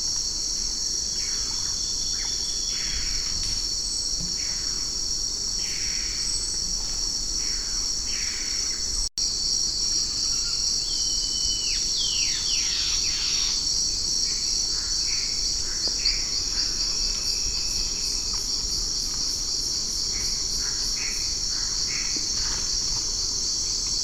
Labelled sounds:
Harlequin Antbird (Rhegmatorhina berlepschi)
- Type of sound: call, song
- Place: Parque Nacional da Amazônia, Brazil
- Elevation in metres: 90
- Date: 2000-11-24 07:26
- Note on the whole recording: terra firme forest - several natural takes around an antswarm